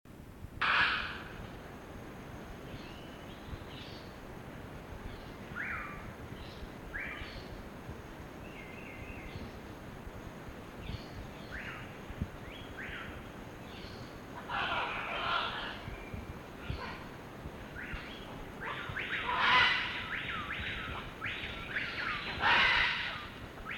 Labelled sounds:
Scarlet Macaw (Ara macao)
- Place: Centro de Investigaciones Ecológicas La Macarena, Río Duda, Colombia
- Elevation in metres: 500
- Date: 1996-01-01